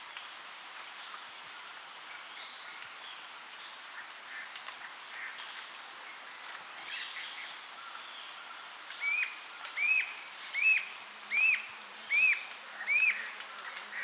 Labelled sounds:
Sclater's Antwren (Myrmotherula sclateri)
- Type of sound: song